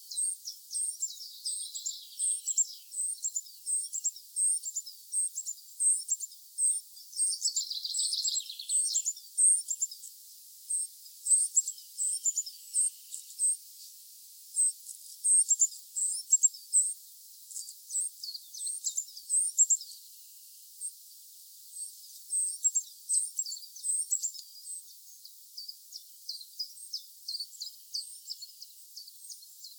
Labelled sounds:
Eurasian Blue Tit (Cyanistes caeruleus)
- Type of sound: call